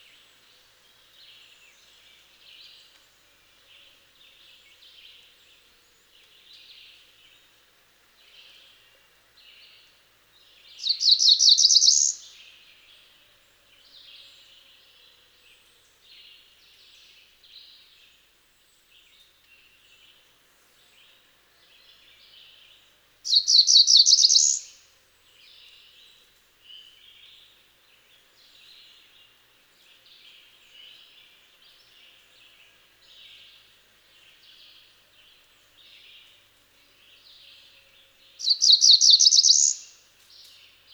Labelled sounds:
Cerulean Warbler (Setophaga cerulea)
- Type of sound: song